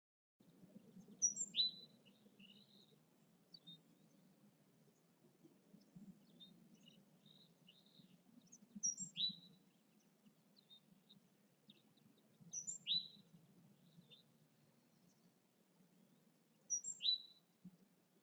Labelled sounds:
Great Tit (Parus major)
- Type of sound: song
- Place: Comarca Metropolitana de Sevilla (near Dos Hermanas), Sevilla, Andalucía, Spain
- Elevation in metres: 10
- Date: 2022-01-24 12:30
- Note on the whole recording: En ramas altas pero visibles de un pinar. Iba cambiando de árbol de forma tranquila. Reducción de ruido +1/+2